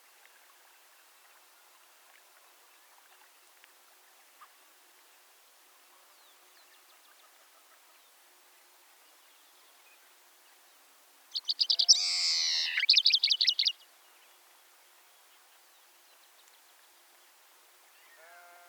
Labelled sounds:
Puna Pipit (Anthus brevirostris)
- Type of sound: song